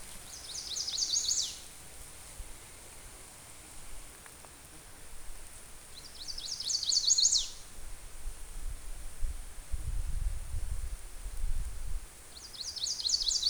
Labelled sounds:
Chestnut-sided Warbler (Setophaga pensylvanica)
- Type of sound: song
- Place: Les Laurentides Regional County Municipality (near Mont-Tremblant), Laurentides, Quebec, Canada
- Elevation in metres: 360
- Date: 2023-07-06 09:00